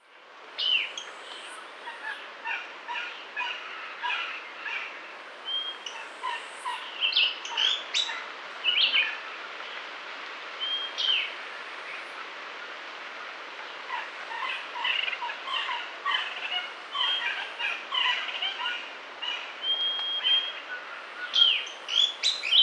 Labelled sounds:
Golden-headed Manakin (Ceratopipra erythrocephala)
- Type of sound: song
- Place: Bosque de Don Gregorio, Vereda Caribabare, Tame, Arauca, Colombia
- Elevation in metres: 280
- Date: 2015-03-28 07:55
- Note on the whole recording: ID accurancy: 90%. Habitat: Second growth forest and Morichal. Distance to mic: 30 m. Tascam DR-100MKII, Sennheiser ME66. Reference: 150328_2197C